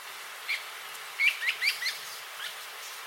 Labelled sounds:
Nutting's Flycatcher (Myiarchus nuttingi)
- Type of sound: call
- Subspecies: inquietus
- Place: Bill Williams River National Wildlife Refuge, La Paz County, Arizona, United States
- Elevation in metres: 180
- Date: 2015-06-11 09:30
- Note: Continuing resident birds along the Bill Williams River, where this vagrant has bred. Apparent pair present. Same individual as XC253771